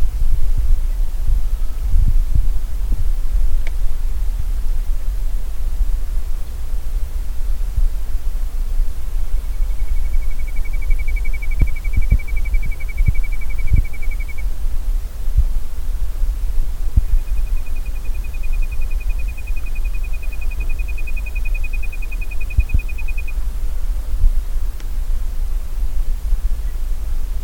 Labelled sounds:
Darwin's Nothura (Nothura darwinii)
- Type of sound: song